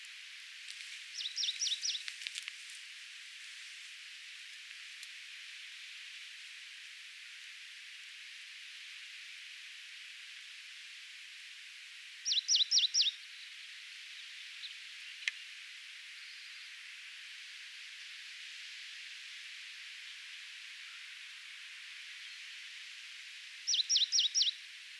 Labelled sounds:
Dusky Warbler (Phylloscopus fuscatus)
- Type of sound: song
- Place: Baikal Ringing Station, Tankhoy, Irkutsk, Russian Federation
- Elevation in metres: 440
- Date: 2018-06-06 07:38